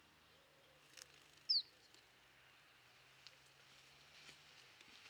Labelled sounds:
Iberian Chiffchaff (Phylloscopus ibericus)
- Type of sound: flight call
- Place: Arrondissement de Montpellier (near Sète), Hérault, Occitanie, France
- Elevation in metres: 50
- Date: 2023-04-23 08:00